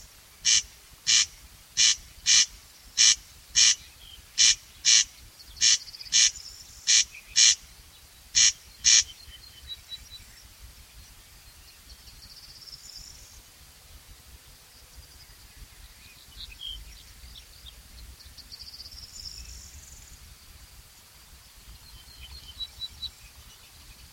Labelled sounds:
Corn Crake (Crex crex)
- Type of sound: song